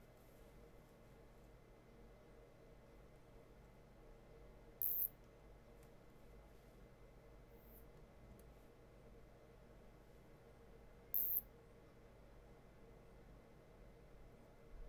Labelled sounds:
Isophya plevnensis
- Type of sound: calling song
- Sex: male
- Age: adult
- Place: Apriltsi, above Vidima tourist hostel, Bulgaria
- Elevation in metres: 1000
- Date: 2007-07-06 20:10
- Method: studio recording